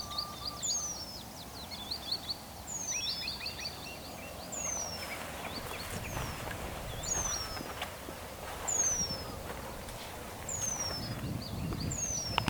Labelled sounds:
White-crowned Penduline Tit (Remiz coronatus)
- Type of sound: call